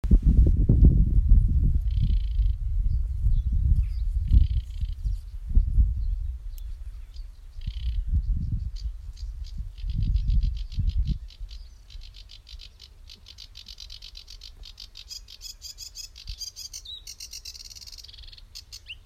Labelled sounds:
Sedge Warbler (Acrocephalus schoenobaenus)
- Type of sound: song
- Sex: male
- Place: Carlton Marshes, Suffolk, England, United Kingdom
- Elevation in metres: 0
- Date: 2018-05-28 10:30